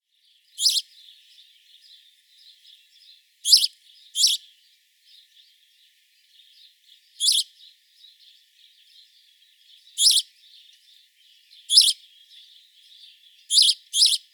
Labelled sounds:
House Sparrow (Passer domesticus)
- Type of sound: call, song
- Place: Pevestorf, Hoehbeck, Niedersachsen, Germany
- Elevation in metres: 20
- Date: 2013-06-19 07:40
- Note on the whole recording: Between houses and gardens. Longer parts omitted. Pica calls alienated by highpassing